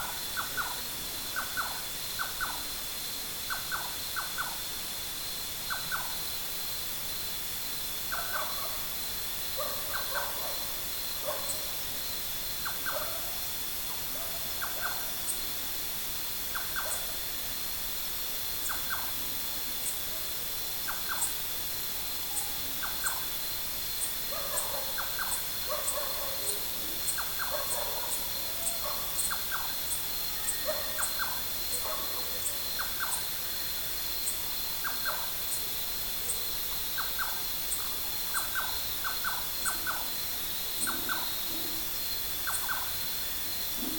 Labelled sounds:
Philippine Nightjar (Caprimulgus manillensis)
- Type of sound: call